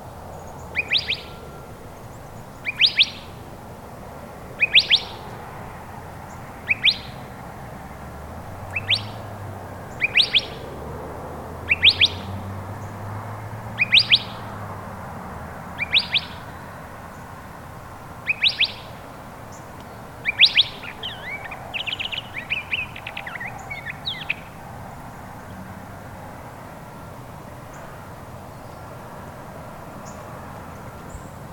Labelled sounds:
Curve-billed Thrasher (Toxostoma curvirostre)